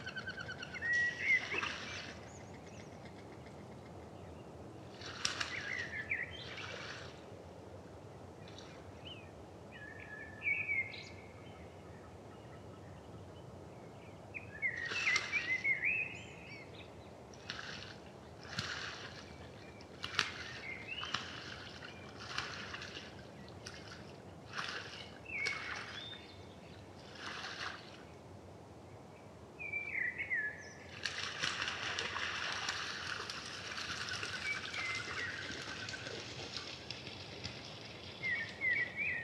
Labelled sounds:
Common Goldeneye (Bucephala clangula)